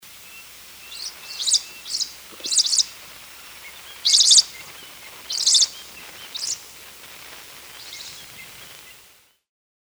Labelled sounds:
Stella's Lorikeet (Charmosyna stellae)
- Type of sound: call
- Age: adult
- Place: Tari Gap, above 'Ambua Lodge', Southern Highlands, Papua New Guinea
- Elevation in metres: 2700
- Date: 1993-10-03 07:00